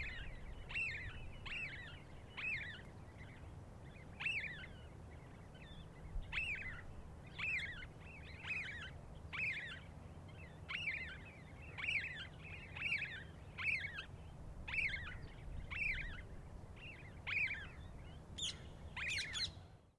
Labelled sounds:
Grey Hypocolius (Hypocolius ampelinus)
- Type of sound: call